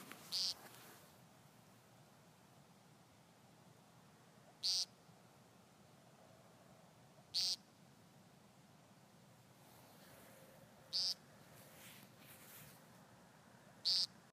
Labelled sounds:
American Woodcock (Scolopax minor)
- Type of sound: call
- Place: New Kensington, Allegheny County, Pennsylvania, United States
- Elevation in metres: 340
- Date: 2015-03-20 20:00